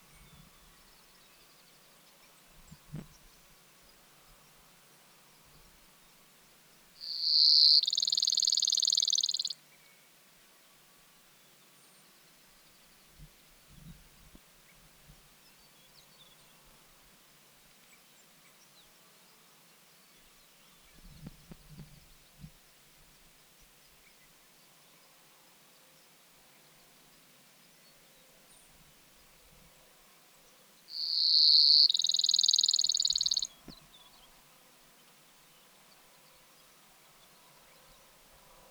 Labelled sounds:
Brewer's Sparrow (Spizella breweri)
- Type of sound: song